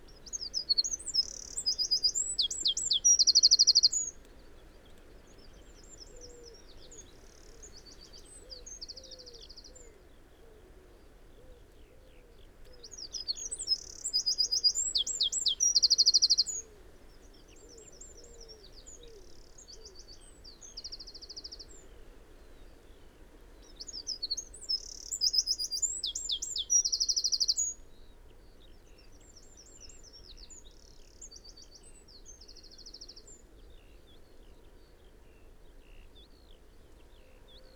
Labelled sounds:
Eurasian Wren (Troglodytes troglodytes)
- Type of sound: song